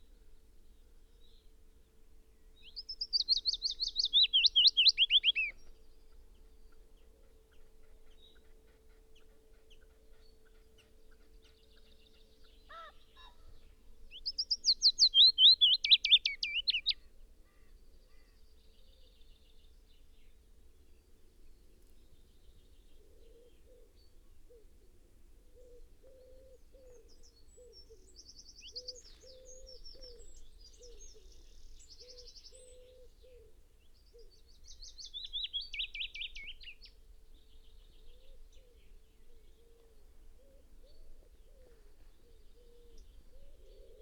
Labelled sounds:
Willow Warbler (Phylloscopus trochilus)
- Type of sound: song
- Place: Ryedale District (near West Lutton), North Yorkshire, England, United Kingdom
- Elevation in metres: 100
- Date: 2015-05-22 05:59